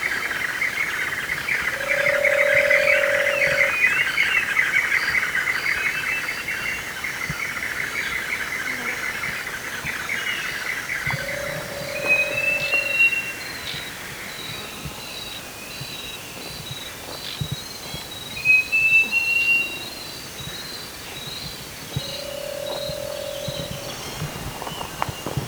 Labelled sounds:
Yellow-spotted Barbet (Buccanodon duchaillui)
- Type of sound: song
- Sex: male
- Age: adult
- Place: Kakamega Forest Reserve, Kenya
- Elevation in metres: 1600
- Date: 2023-06-05 07:00